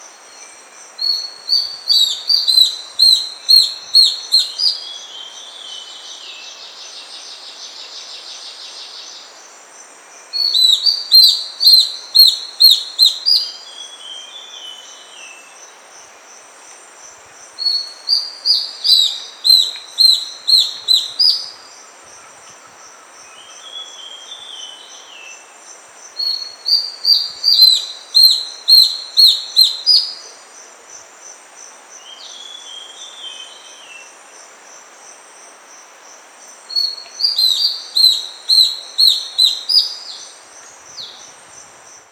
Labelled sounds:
Magdalena Antbird (Sipia palliata)
- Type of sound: song
- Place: San Francisco, Antioquia, Colombia
- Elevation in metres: 340
- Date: 2021-12-11 08:00